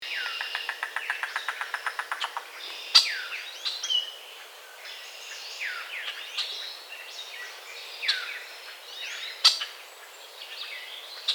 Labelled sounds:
Yellow-billed Cuckoo (Coccyzus americanus)
- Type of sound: call
- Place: Chesterfield, Hampshire Co., Massachusetts, United States
- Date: 2008-06-21 10:00